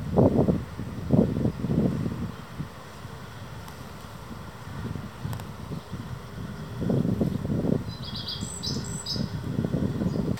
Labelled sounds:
Common Redstart (Phoenicurus phoenicurus)